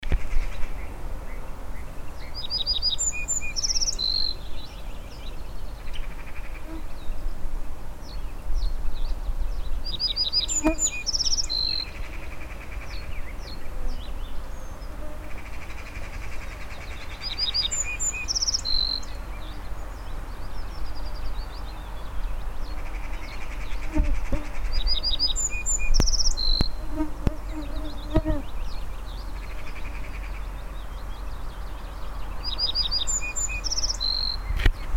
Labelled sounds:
Little Bunting (Emberiza pusilla)
- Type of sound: song
- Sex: male
- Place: Kuusamo, Koillismaa, Northern Ostrobothnia, Finland
- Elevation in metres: 260
- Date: 2012-06-18 14:00